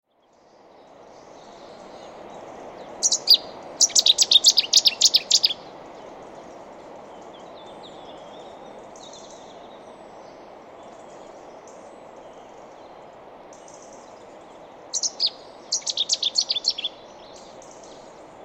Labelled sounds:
Cetti's Warbler (Cettia cetti)
- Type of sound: song
- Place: Lagoa de San Pedro ( Porto do Son), A Coruña, Galicia, Spain
- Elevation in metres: 10
- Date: 2022-10-12 09:00